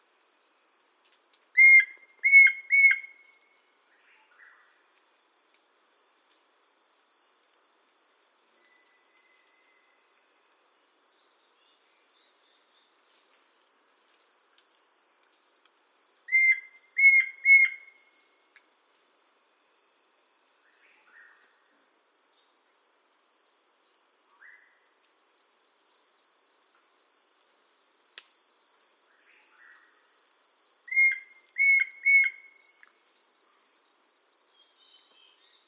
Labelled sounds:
White-bellied Antpitta (Grallaria hypoleuca)
- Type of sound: song
- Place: Reinita Cielo Azul ProAves Reserve, Santander, Colombia
- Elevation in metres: 1400
- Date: 2016-12-24 13:30